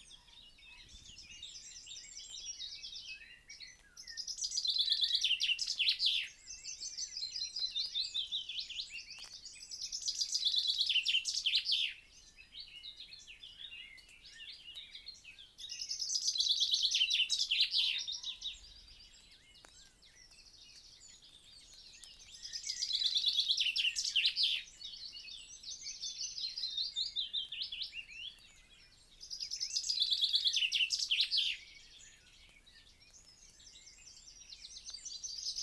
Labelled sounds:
Common Chaffinch (Fringilla coelebs)
- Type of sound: song